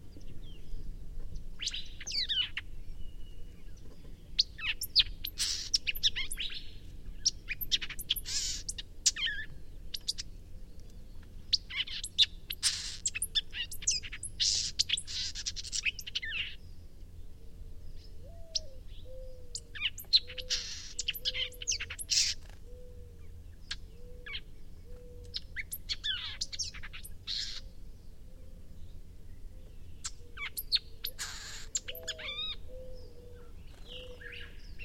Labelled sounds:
White-eyed Vireo (Vireo griseus)
- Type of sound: song